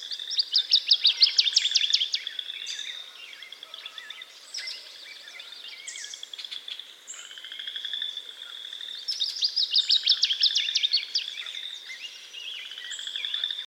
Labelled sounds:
Northern Waterthrush (Parkesia noveboracensis)
- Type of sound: song